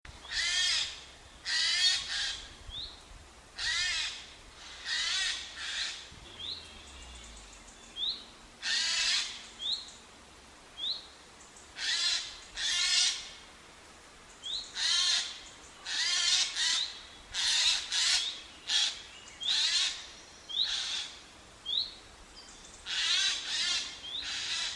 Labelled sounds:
Eurasian Jay (Garrulus glandarius)
- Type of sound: call
- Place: Heiligenberg (Heidelberg), Karlsruhe, Baden-Württemberg, Germany
- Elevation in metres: 440
- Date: 2019-07-08 08:23